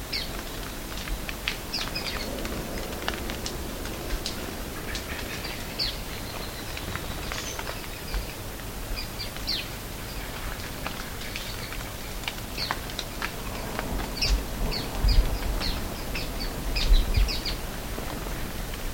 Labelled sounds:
Christmas White-eye (Zosterops natalis)
- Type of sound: call